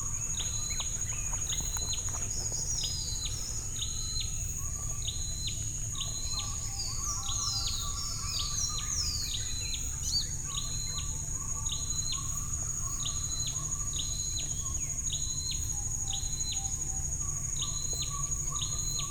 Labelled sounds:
Dark-necked Tailorbird (Orthotomus atrogularis)
- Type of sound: song